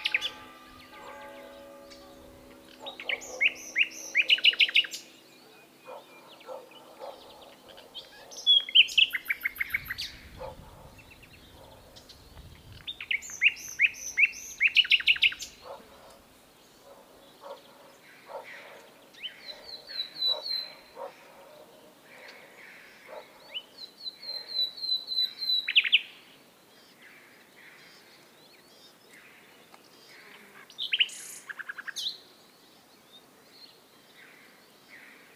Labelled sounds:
Common Nightingale (Luscinia megarhynchos)
- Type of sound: song